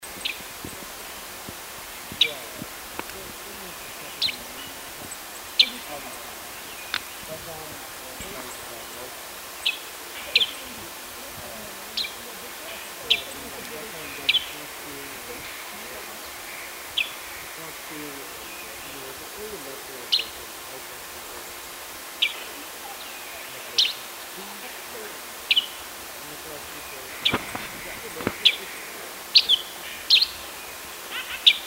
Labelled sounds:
Red Crossbill (Loxia curvirostra)
- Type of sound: call, song
- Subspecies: himalayensis
- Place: Tobacco field below Chele La, Bhutan
- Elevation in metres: 3800
- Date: 2012-11-04 10:30
- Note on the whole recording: A male sitting on a small bush outside a tobacco drying barn where they had been foraging for seeds. Many were seen here